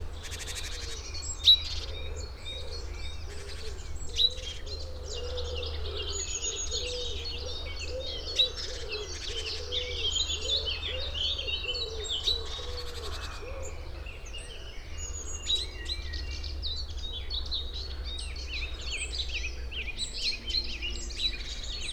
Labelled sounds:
Great Tit (Parus major)
- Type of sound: call
- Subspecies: newtoni
- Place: Ryedale District (near West Lutton), North Yorkshire, England, United Kingdom
- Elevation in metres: 100
- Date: 2023-05-16 06:33